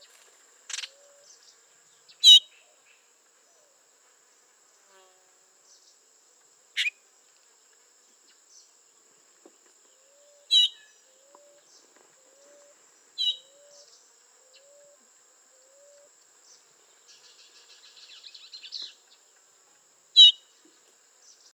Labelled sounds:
Hooded Oriole (Icterus cucullatus)